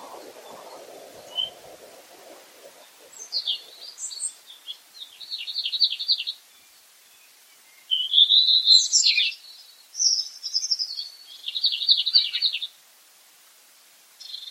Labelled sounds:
Common Redstart (Phoenicurus phoenicurus)
- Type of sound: song